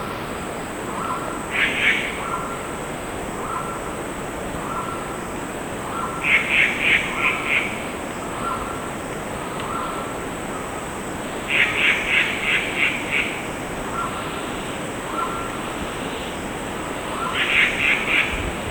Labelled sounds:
Ratchet-tailed Treepie (Temnurus temnurus)
- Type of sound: call
- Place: Bach Ma National Park, Vietnam
- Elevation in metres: 1000
- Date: 2000-04-26